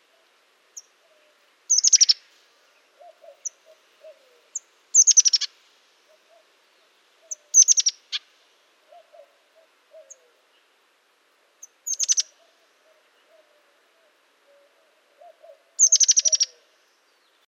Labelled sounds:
Bridled Titmouse (Baeolophus wollweberi)
- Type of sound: call